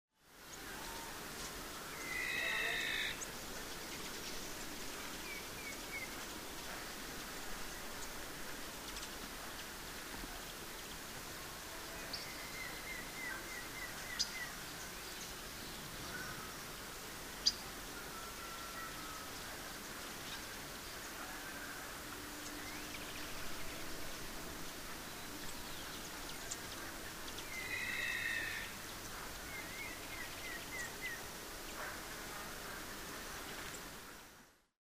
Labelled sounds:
Ocellated Quail (Cyrtonyx ocellatus)
- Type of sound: call
- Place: Chiabal, Huehuetenango, Guatemala
- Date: 2024-02-16 16:00